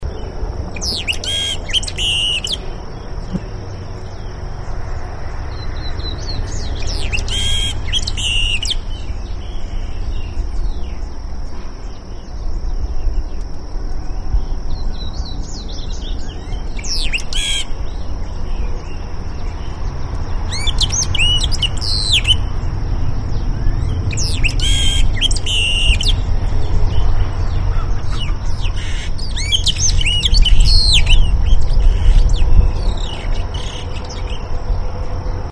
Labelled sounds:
Yellow-rumped Marshbird (Pseudoleistes guirahuro)
- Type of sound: song
- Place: Pirai do Sul, PR, Brazil
- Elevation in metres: 1000
- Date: 2008-03-01 18:00